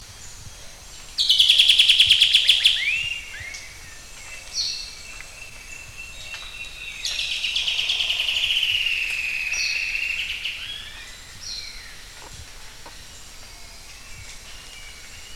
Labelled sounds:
Spix's Woodcreeper (Xiphorhynchus spixii)
- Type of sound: song
- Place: Rio Cristalino Jungle Lodge, Mato Grosso, Brazil
- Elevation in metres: 200
- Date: 2005-07-26 09:45
- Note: ID certainty 100%. (Archiv. tape 375 side B track 38 seq. A)